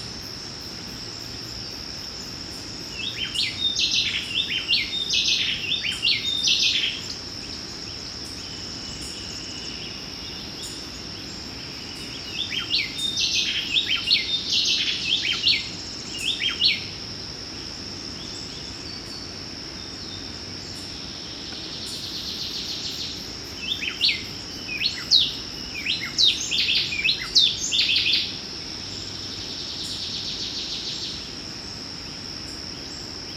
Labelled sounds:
Bay Wren (Cantorchilus nigricapillus)
- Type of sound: song